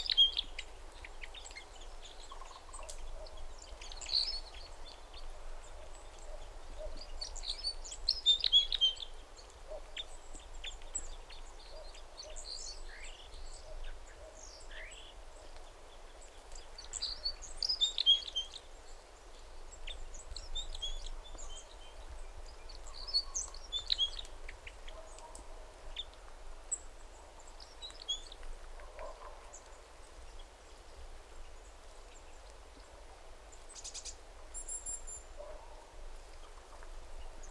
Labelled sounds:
Red Crossbill (Loxia curvirostra)
- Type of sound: song